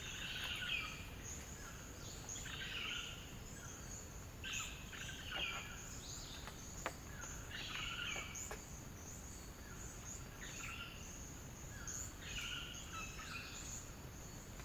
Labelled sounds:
Brown-hooded Parrot (Pyrilia haematotis)